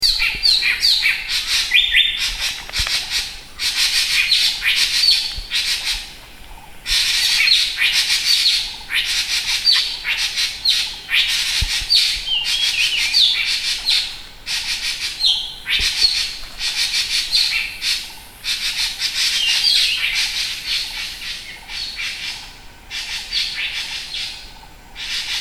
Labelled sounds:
Crow-billed Drongo (Dicrurus annectens)
- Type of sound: call
- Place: Cuc Phuong, Vietnam
- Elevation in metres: 300
- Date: 2010-07-01